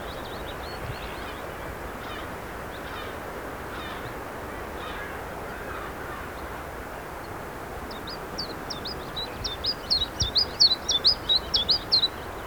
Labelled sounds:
Common Chiffchaff (Phylloscopus collybita)
- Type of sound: song